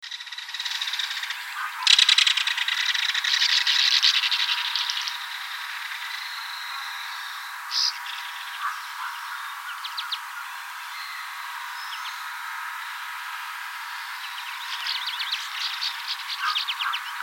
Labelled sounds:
Belted Kingfisher (Megaceryle alcyon)
- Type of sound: call
- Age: adult
- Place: Warrior Point Trail, Sauvie Island, Columbia County, Oregon, United States
- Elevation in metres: 10
- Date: 2020-05-24 10:12